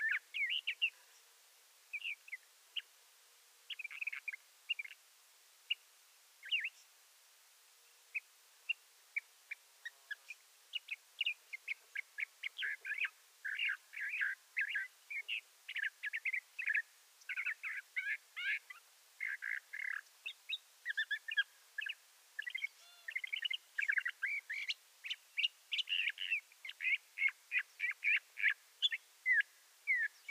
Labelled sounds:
Northern Mockingbird (Mimus polyglottos)
- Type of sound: song